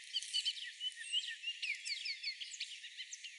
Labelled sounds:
Bullock's Oriole (Icterus bullockii)
- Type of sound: song
- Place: Walnut Grove, Sacramento County, California, United States
- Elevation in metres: 0
- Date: 2018-04-03 07:30
- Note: Recording filtered and cropped Bullocks or Hooded Oriole - orange oriole seen singing from top of oaks along river